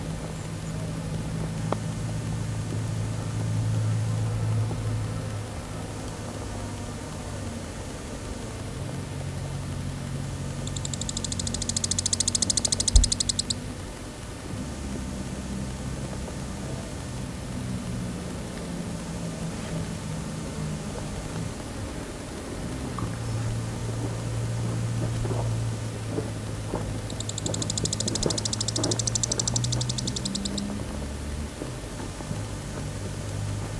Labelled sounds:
Plain-mantled Tit-Spinetail (Leptasthenura aegithaloides)
- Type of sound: song